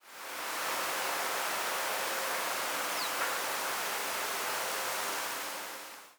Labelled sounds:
Common Reed Bunting (Emberiza schoeniclus)
- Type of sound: nocturnal flight call
- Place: Tartu, Tartu City, Tartu maakond, Estonia
- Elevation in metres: 70
- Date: 2022-10-03 05:00